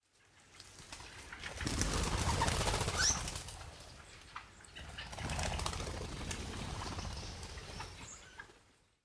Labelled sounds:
Fieldfare (Turdus pilaris)
- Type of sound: call
- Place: Holmögadd, Västerbottens län, Sweden
- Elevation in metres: 0
- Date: 2020-10-01 12:00